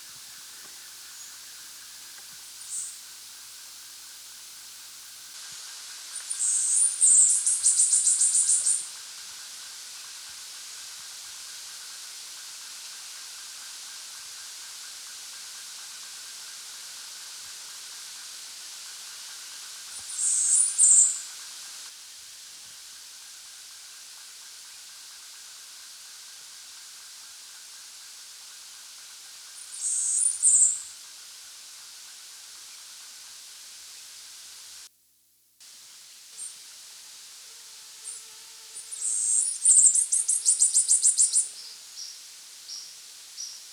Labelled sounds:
Slate-colored Seedeater (Sporophila schistacea)
- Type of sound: call, song, subsong
- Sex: male
- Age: juvenile
- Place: Rio Araguaia, Parque Estadual do Cantão, Pium, Tocantins, Brazil
- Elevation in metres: 175
- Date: 2000-01-23 8:35
- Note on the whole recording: DCB 304-2, natural and after play-back